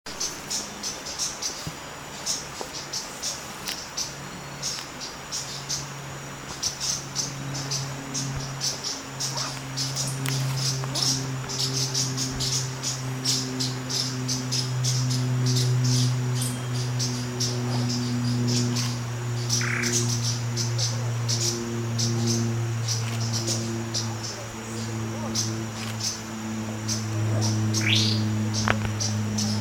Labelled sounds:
Dusky-faced Tanager (Mitrospingus cassinii)
- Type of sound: song
- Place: El canon del Rio Claro, Antioquia, Colombia
- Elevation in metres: 300
- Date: 2012-09-08 05:45